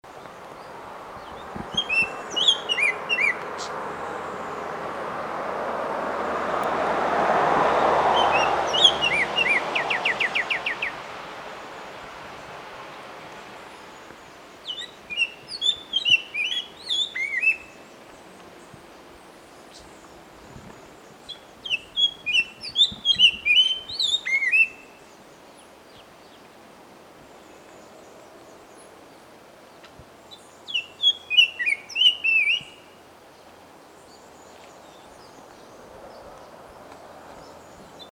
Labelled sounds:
Black-thighed Grosbeak (Pheucticus tibialis)
- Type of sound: song
- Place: Provincia de Cartago, Costa Rica
- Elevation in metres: 2400
- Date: 2019-07-23 07:00